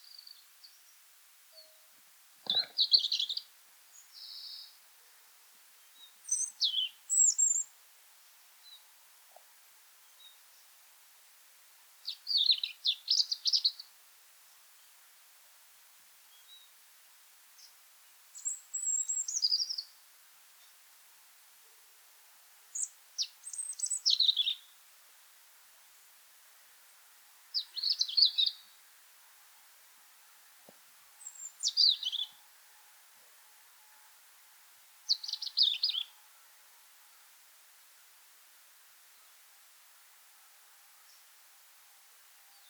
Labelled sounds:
European Robin (Erithacus rubecula)
- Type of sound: song